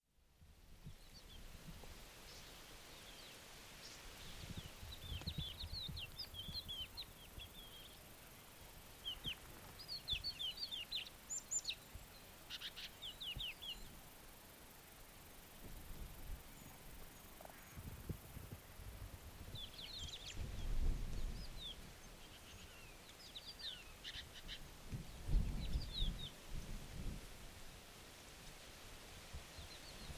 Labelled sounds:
Great Tit (Parus major)
- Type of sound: call
- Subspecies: bokharensis
- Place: Balkhash District, Almaty Province, Kazakhstan
- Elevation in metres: 360
- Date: 2017-07-02 06:00